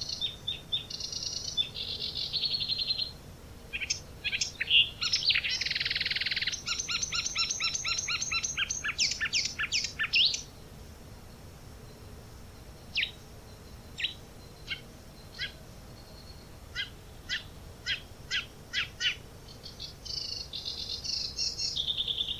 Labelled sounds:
Marsh Warbler (Acrocephalus palustris)
- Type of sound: song